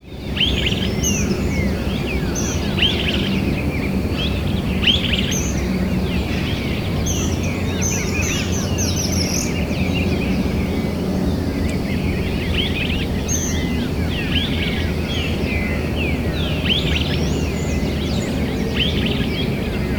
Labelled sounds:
Variegated Flycatcher (Empidonomus varius)
- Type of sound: call
- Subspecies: varius
- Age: adult
- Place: Serra dos Cocais, Valinhos, São Paulo, Brazil
- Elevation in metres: 800
- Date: 2020-09-30 05:30